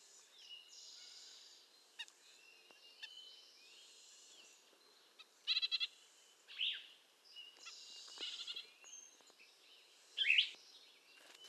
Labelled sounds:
White-breasted Nuthatch (Sitta carolinensis)